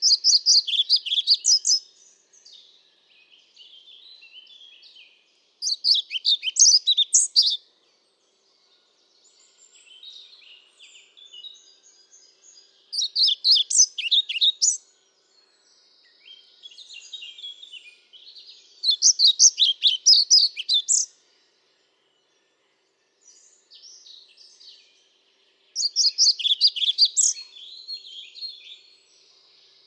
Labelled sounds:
European Pied Flycatcher (Ficedula hypoleuca)
- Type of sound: song